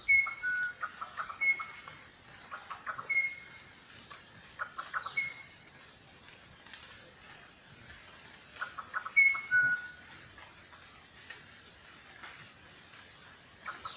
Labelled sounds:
Song Wren (Cyphorhinus phaeocephalus)
- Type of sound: song
- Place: Pipeline Road, Soberania National Park, Panama
- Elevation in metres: 70
- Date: 2020-08-06 07:45